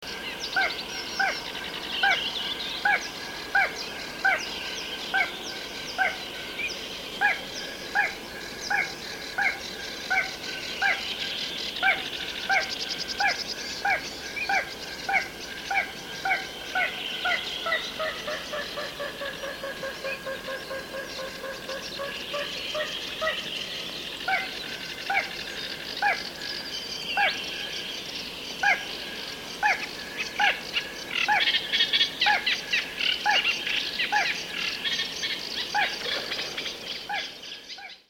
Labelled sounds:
Little Crake (Zapornia parva)
- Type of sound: song
- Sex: male
- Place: Hiunjärvi, Uusikaupunki, Vakka-Suomi, Finland
- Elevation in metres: 10
- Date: 2010-05-30